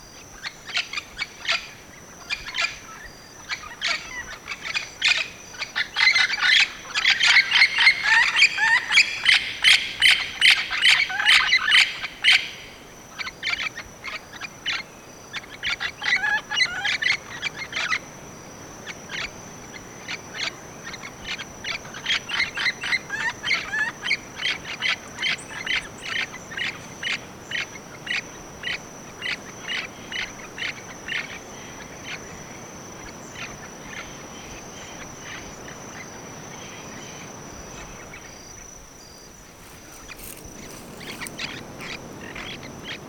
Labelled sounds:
Orange-winged Amazon (Amazona amazonica)
- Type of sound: flight call